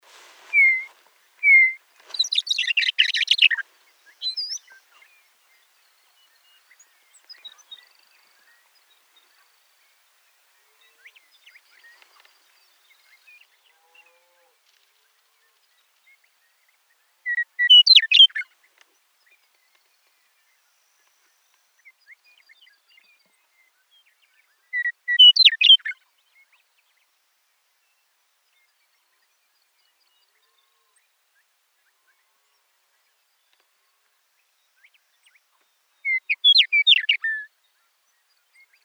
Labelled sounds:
Western Meadowlark (Sturnella neglecta)
- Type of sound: flight song, song
- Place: Old Post No. 43 (near Fir Mountain), Division No. 3, Saskatchewan, Canada
- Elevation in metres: 850
- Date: 2014-06-08 06:27